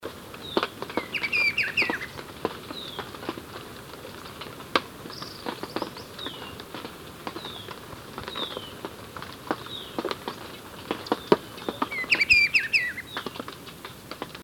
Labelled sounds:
Rufous-browed Peppershrike (Cyclarhis gujanensis)
- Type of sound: song
- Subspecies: contrerasi
- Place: Zamora-Chinchipe: Chinapinza at 1700 m, Ecuador
- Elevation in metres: 1700
- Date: 1990-09-15